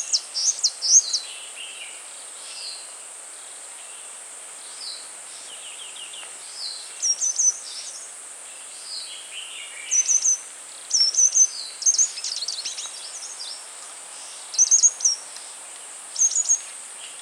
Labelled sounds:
Fire-capped Tit (Cephalopyrus flammiceps)